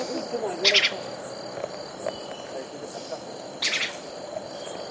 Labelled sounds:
Spotted Owlet (Athene brama)
- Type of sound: call
- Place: NCL School, Pune, India
- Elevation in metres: 600
- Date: 2011-04-21 21:35